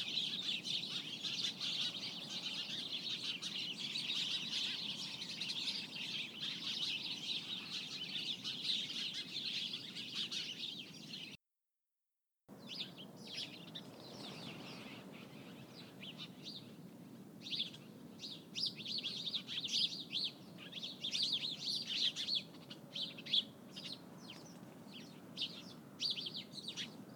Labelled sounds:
House Sparrow (Passer domesticus)